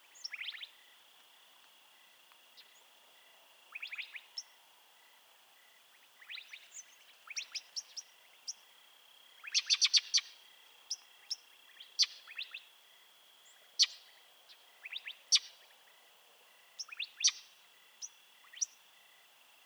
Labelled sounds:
Curve-billed Thrasher (Toxostoma curvirostre)
- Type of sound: call